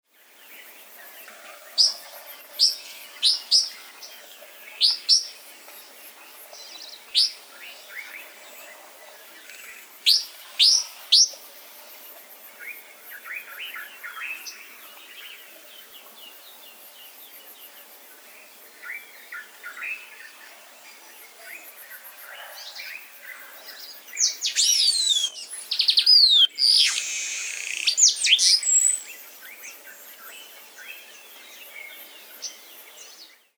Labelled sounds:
Baglafecht Weaver (Ploceus baglafecht)
- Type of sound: call, song
- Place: Rubanda, Kabale, Western Region, Uganda
- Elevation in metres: 2400
- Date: 2015-02-26 06:08
- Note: Habitat: garden, fields